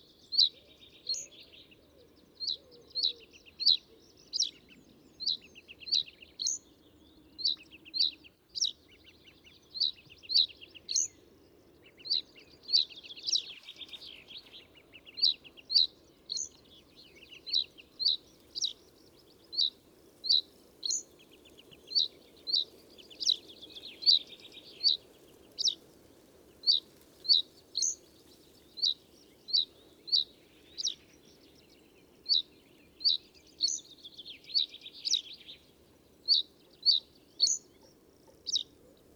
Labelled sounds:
Common Reed Bunting (Emberiza schoeniclus)
- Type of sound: song